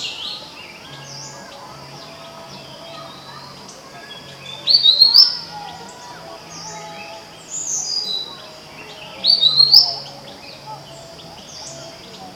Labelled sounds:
Grey-headed Canary-flycatcher (Culicicapa ceylonensis)
- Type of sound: full song